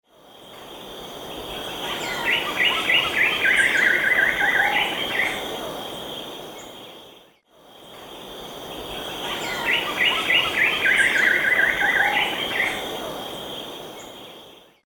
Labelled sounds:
Blue-grey Saltator (Saltator coerulescens)
- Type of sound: song
- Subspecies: azarae
- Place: Zamora-Chinchipe: SE Zumba: turnoff to Chito on La Chonta - El Chorro road, Ecuador
- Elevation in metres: 1200